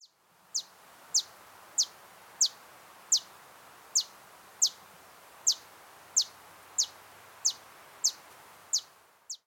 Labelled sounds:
Common Bush Tanager (Chlorospingus flavopectus)
- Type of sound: song
- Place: Florida, Santa Cruz, Bolivia
- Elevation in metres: 1900
- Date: 2015-08-25 12:00